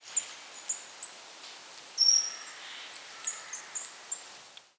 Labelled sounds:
Short-toed Treecreeper (Certhia brachydactyla)
- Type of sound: call, flight call
- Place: Gemeinde Röns (near Röns), Feldkirch District, Vorarlberg, Austria
- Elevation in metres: 650
- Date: 2021-11-27 09:30
- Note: spruce-fir-forest, in a young stand near forest edge, conifer forest usually is the habitat of Certhia familiaris in our region